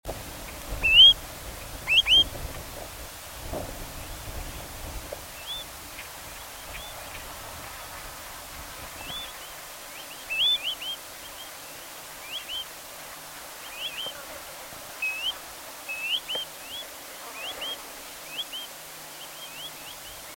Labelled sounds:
Australian Pratincole (Stiltia isabella)
- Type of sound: flight call
- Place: Roebuck Plains Station, Western Australia, Australia
- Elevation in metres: 10
- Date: 2018-07-23 12:50
- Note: Flight calls of small flock passing by. Editing of recording included some amplification and high pass filter to remove wind noise